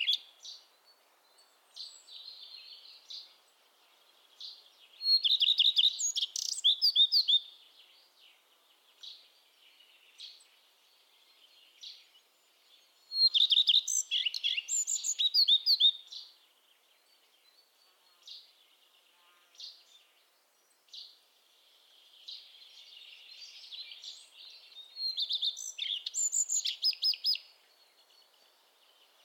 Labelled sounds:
Common Redstart (Phoenicurus phoenicurus)